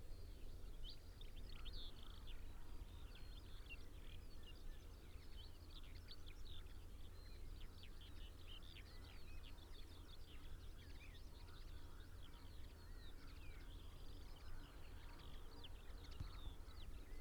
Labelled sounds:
Willow Warbler (Phylloscopus trochilus)